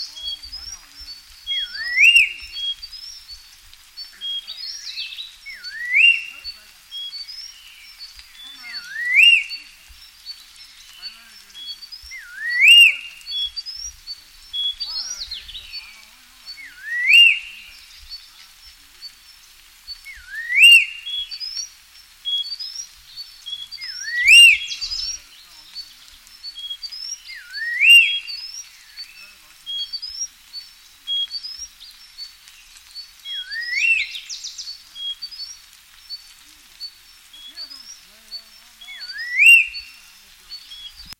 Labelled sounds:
Red-winged Laughingthrush (Trochalopteron formosum)
- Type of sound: song